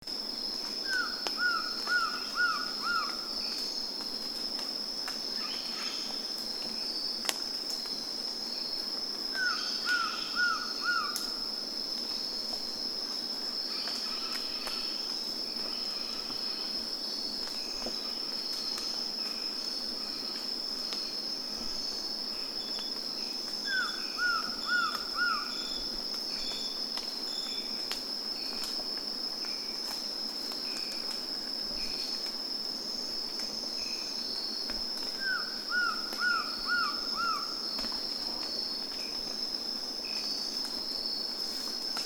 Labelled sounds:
Black-throated Trogon (Trogon rufus)
- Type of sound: song
- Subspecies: chrysochloros
- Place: Santa Cruz Cabrália, Bahia, Brazil
- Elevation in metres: 130
- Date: 2014-06-05 06:30
- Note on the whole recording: FCF01033 - Fonoteca Casa da Floresta